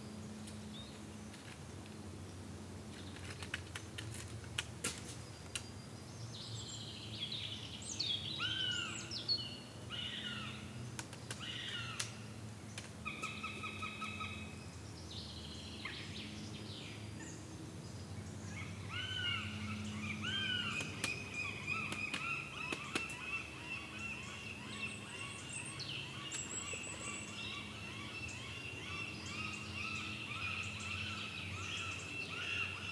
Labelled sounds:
Northern Goshawk (Accipiter gentilis)